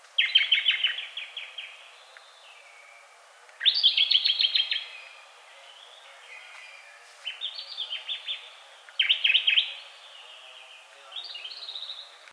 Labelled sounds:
Island Thrush (Turdus poliocephalus)
- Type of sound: song